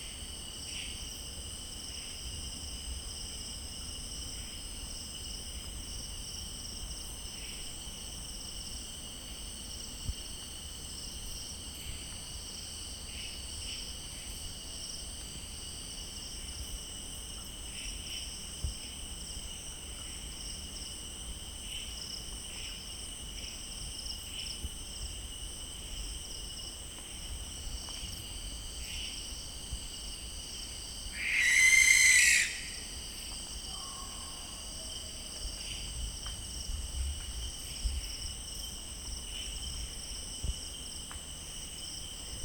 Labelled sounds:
Western Barn Owl (Tyto alba)
- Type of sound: call